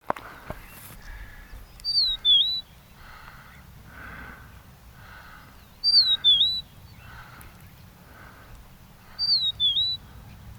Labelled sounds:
Rufous-naped Lark (Mirafra africana)
- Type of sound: call
- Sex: male
- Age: adult
- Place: Seven dams Conservancy, Bloemfontein, Free State, South Africa
- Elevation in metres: 1400
- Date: 2022-01-29 09:00